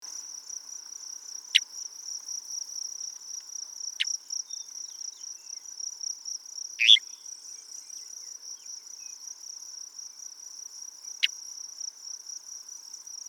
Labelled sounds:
Western Meadowlark (Sturnella neglecta)
- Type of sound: alarm call
- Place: Oak Draw Rd, Custer State Park, South Dakota, United States
- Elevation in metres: 1200
- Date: 2015-06-22 10:30
- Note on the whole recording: Calls from a bird along the side of a gravel road. It was singing with its back toward me, but became agitate by my presence. While giving the calls, it would regularly pump its tail and look back at me over its shoulder. Filtered lightly below 1kHz